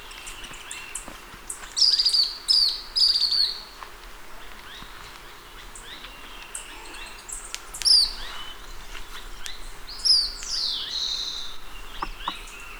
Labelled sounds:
Lemon-browed Flycatcher (Conopias cinchoneti)
- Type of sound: call
- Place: Napo: 'Cabañas San Isidro', 1-2 km SW Cosanga, Ecuador
- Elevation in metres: 2100
- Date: 2024-03-10 08:49